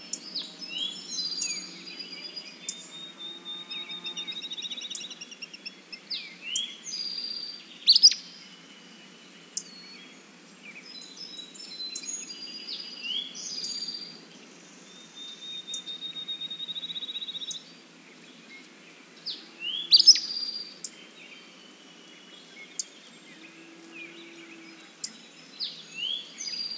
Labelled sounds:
Acadian Flycatcher (Empidonax virescens)
- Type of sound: song